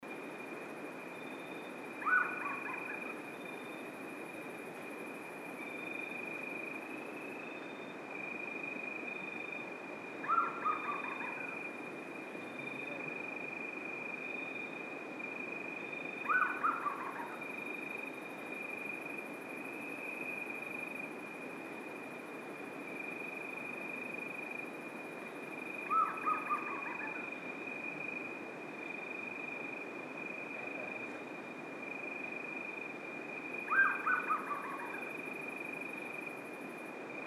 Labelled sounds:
Moluccan Owlet-nightjar (Aegotheles crinifrons)
- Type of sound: call
- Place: Bacan, nr Mount Sibela Peak, North Maluku, Indonesia
- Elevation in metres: 1620
- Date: 2014-09-13 01:15